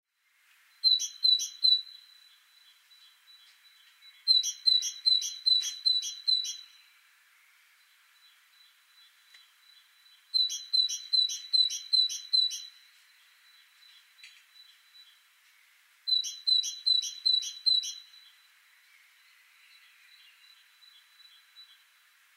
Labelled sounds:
Great Tit (Parus major)
- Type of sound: song
- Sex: male
- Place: Zuidoost Singelsgracht e.o., Den Haag, ZH, Netherlands
- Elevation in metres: 0
- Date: 2013-04-12 05:20
- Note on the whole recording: Part 4 of 7. Six songtypes and variants from the same session. Resident urban male near nest box between two and one hour before sunrise. Recording distance 1 - 3 m. See also XC129323 XC129324 XC129325 XC129327 XC129328 XC129329